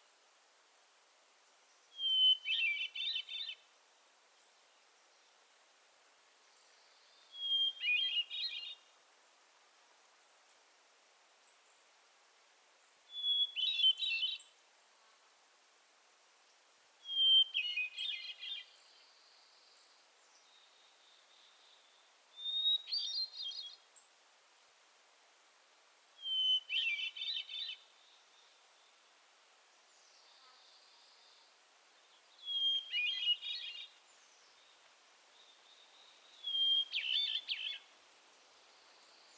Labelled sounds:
Hermit Thrush (Catharus guttatus)
- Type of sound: song